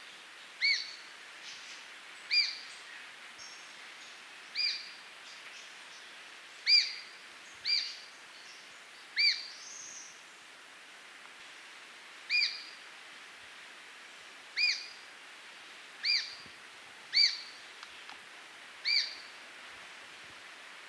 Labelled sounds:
Silvery-flanked Antwren (Myrmotherula luctuosa)
- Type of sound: call